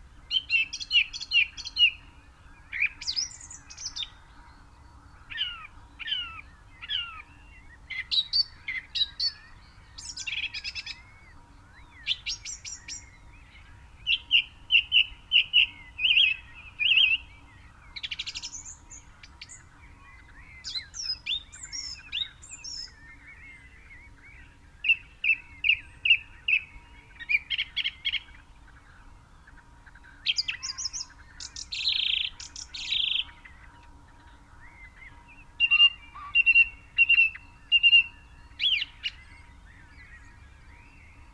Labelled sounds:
Song Thrush (Turdus philomelos)
- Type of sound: song